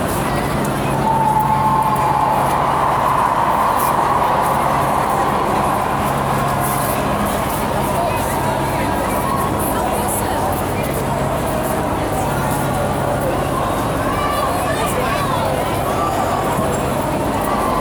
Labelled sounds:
Silver Gull (Chroicocephalus novaehollandiae)
- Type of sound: call